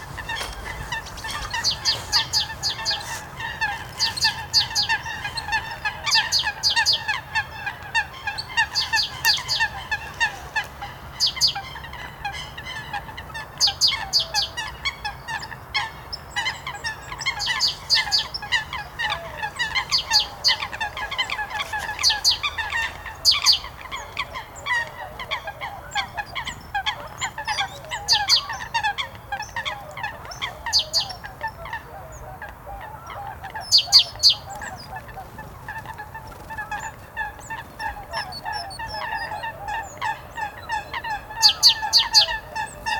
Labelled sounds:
Great Tit (Parus major)
- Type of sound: call
- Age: adult
- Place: Ermatingen, Kreuzlingen, Thurgau, Switzerland
- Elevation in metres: 400
- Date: 2021-01-30 11:19
- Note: Vier Kohlmeisen welche gemeinsam dem Seeufer nach gezogen sind. Haben direkt über mir auf einem Baum für ein paar Sekunden gerastet und sind dann weiter dem Seeufer entlang gezogen